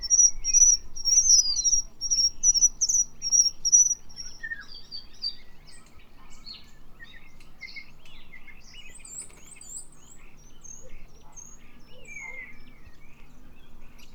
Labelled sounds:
Bluethroat (Luscinia svecica)
- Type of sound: song